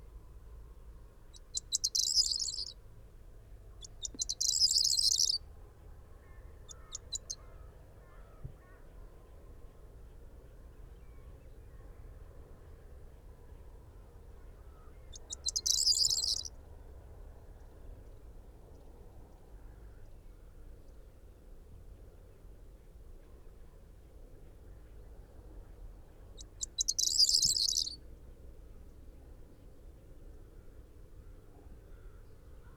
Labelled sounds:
Corn Bunting (Emberiza calandra)
- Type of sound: song